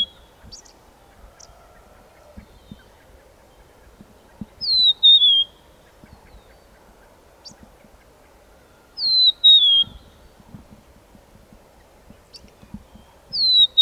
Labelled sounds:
Rufous-naped Lark (Mirafra africana)